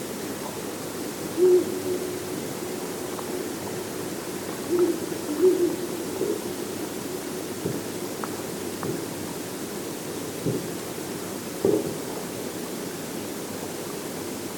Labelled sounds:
Tawny Owl (Strix aluco)
- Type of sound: song